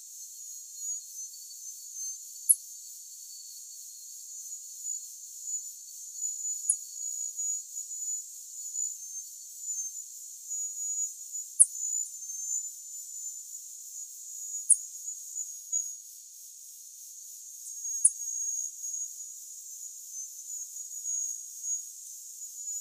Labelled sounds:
Blue-necked Tanager (Stilpnia cyanicollis)
- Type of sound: call